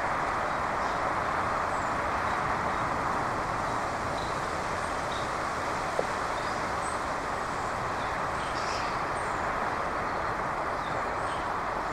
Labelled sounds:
Common Starling (Sturnus vulgaris)
- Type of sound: song